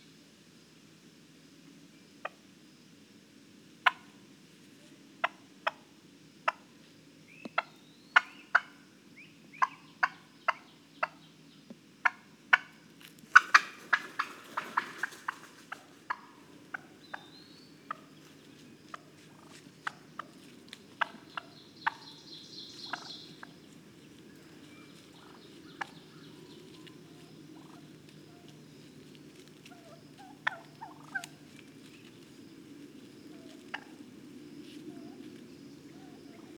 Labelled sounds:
Wild Turkey (Meleagris gallopavo)
- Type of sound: call